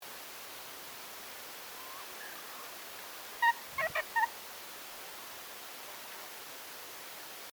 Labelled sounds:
Hooded Grebe (Podiceps gallardoi)
- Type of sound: call
- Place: Laguna LA5, Meseta Lago Buenos Aires, Santa Cruz, Argentina
- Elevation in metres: 1400
- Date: 2018-01-09 12:00
- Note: Calls of an adult, sometimes used as an alarm type call, about 20ft away